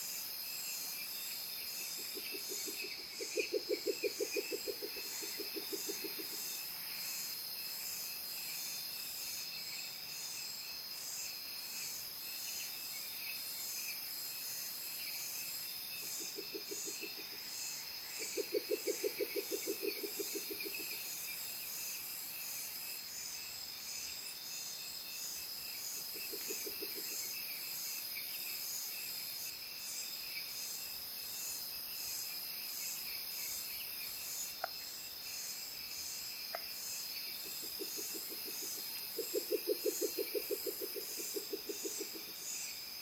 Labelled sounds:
Spectacled Owl (Pulsatrix perspicillata)